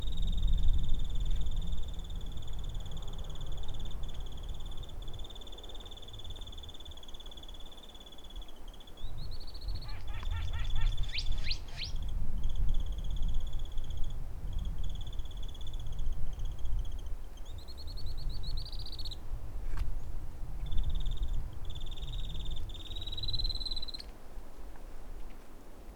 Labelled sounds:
Mouse-colored Thistletail (Asthenes griseomurina)
- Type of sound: song
- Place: Parque Nacional Cajas, Azuay, Ecuador
- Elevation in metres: 3900
- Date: 2011-04-28 10:43